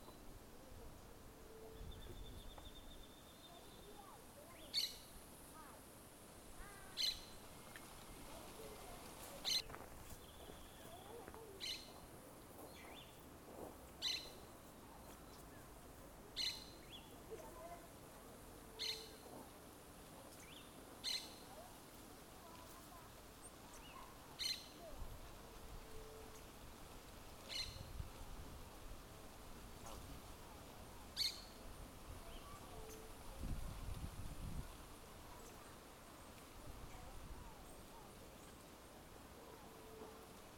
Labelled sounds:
Orange-chinned Parakeet (Brotogeris jugularis)
- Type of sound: call
- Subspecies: jugularis
- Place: Guacalillo Road Near Tarcoles Puntarenas, Costa Rica
- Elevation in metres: 20
- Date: 2020-03-02 16:00